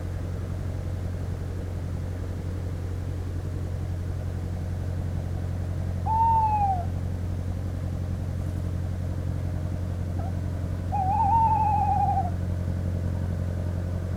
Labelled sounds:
Tawny Owl (Strix aluco)
- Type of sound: song